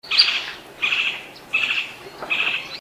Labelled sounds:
Velasquez's Woodpecker (Melanerpes santacruzi)
- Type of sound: call, drumming
- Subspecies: santacruzi
- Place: La Laguna Lodge, Lake Atitlan, Guatemala
- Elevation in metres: 1600
- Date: 2013-03-07 11:30
- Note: Two birds foraging at the edge of the lake